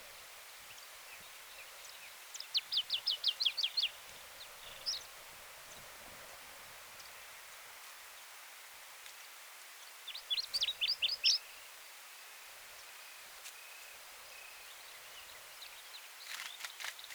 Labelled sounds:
Pallas's Reed Bunting (Emberiza pallasi)
- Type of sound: call